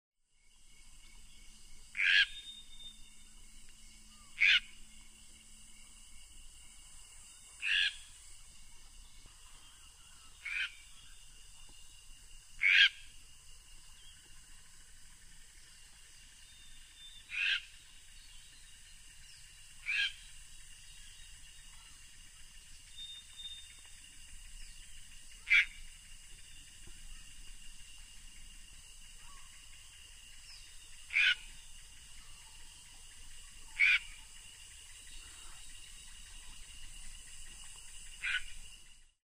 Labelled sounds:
Blue-throated Roller (Eurystomus gularis)
- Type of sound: call
- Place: Kakum National Park, Ghana
- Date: 2022-03-22 08:00